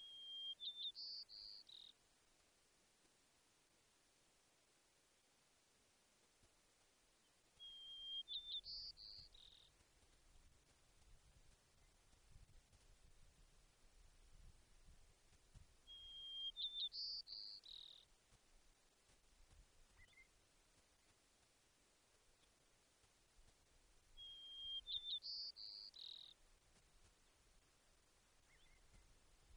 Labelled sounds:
White-crowned Sparrow (Zonotrichia leucophrys)
- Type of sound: song